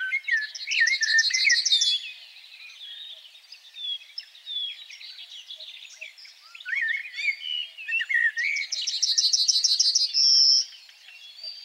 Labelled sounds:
Yellowhammer (Emberiza citrinella)
- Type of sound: song